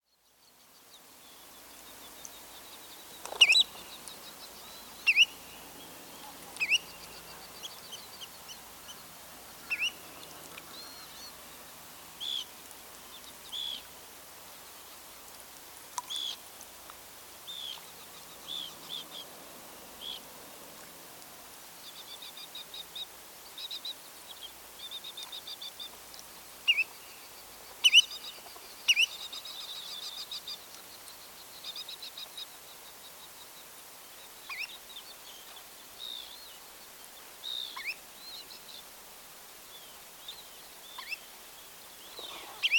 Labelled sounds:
Spotted Redshank (Tringa erythropus)
- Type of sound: call, flight call
- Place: Robertsfors Ö, Robertsfors Municipality, Västerbottens län, Sweden
- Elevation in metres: 0
- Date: 2022-08-01 05:00
- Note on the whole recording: Passive recording with Audiomoth 1.2/Clippy Mic